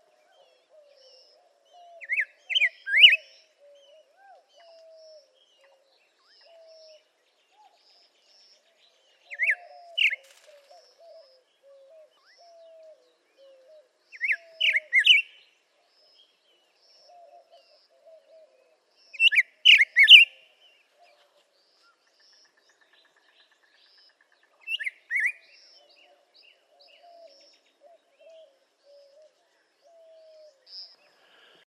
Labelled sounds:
Yellow-billed Cuckoo (Coccyzus americanus)